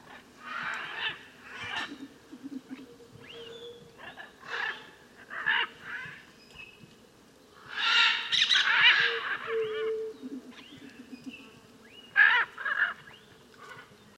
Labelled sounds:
Military Macaw (Ara militaris)
- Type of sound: call